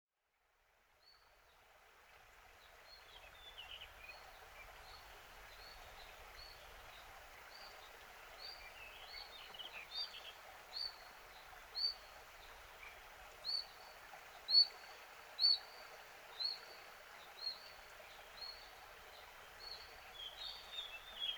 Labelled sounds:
Blue Rock Thrush (Monticola solitarius)
- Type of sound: begging call, call, song
- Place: Córdoba, Córdoba, Andalucía, Spain
- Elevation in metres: 180
- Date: 2019-05-30